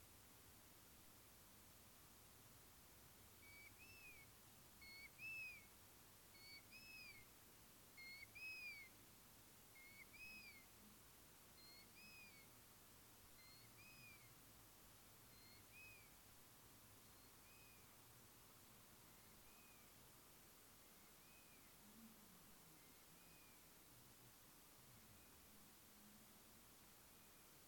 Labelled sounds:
European Golden Plover (Pluvialis apricaria)
- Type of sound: nocturnal flight call